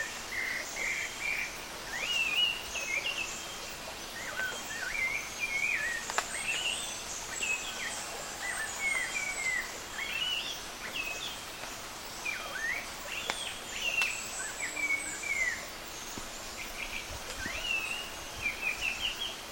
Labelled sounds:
Striated Wren-Babbler (Ptilocichla mindanensis)
- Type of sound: song
- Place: Mindanao; Zamboanga, Pasonanca Watershed Reserve, Sitio Canucutan, intake, Philippines
- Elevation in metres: 50
- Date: 2009-12-08
- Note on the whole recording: Previously published on AVoCet as AV10974. Certainty: 100%. ID determined by: not specifically indicated; recordist normally sees birds recorded and indicates if any question. GPS: estimate from Google Earth